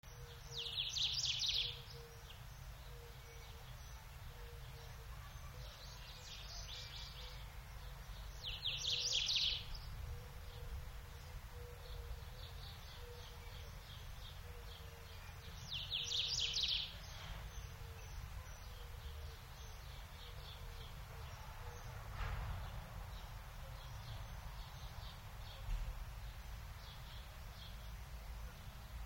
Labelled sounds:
House Bunting (Emberiza sahari)
- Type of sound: song
- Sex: male
- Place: oualidia, el jadida, marruecos, Morocco
- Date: 2017-06-21
- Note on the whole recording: Tercer enfrentamiento del macho de la pareja que residía en la casa en la que unos amigos y yo nos alojamos unos días con un macho vecino. Los animales al principio se mostraban desconfiados pero al pasar el tiempo se fueron dejando ver y acercar más